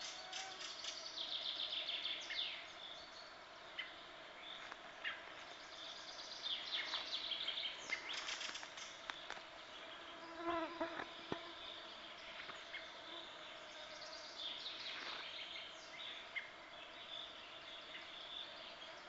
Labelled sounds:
Redwing (Turdus iliacus)
- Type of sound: alarm call